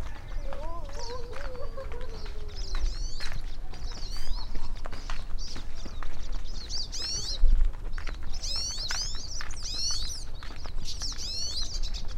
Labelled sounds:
Pine Siskin (Spinus pinus)